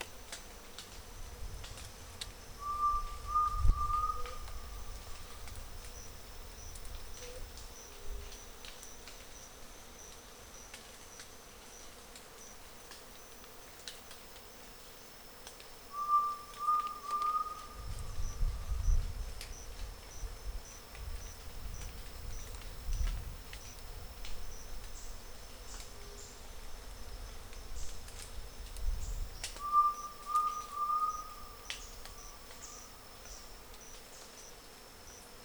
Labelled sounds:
Undulated Tinamou (Crypturellus undulatus)
- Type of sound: song